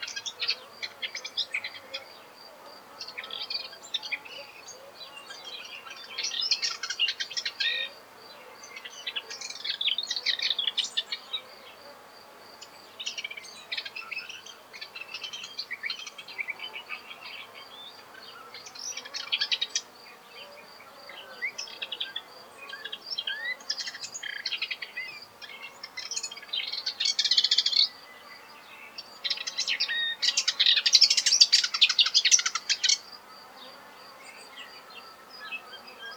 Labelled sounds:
Eastern Subalpine Warbler (Curruca cantillans)